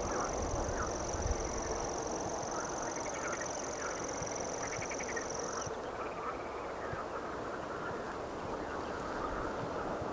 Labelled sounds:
Common Grasshopper Warbler (Locustella naevia)
- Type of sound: song